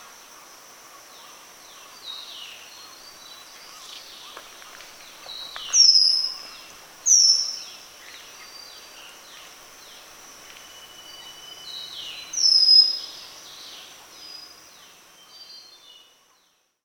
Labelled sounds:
White-crowned Forktail (Enicurus leschenaulti)
- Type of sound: call